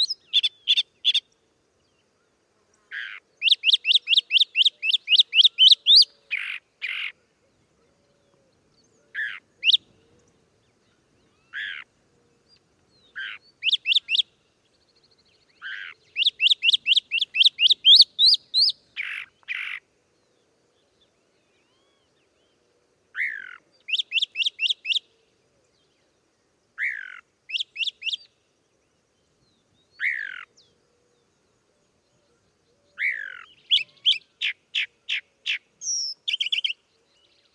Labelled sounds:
Chalk-browed Mockingbird (Mimus saturninus)
- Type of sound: song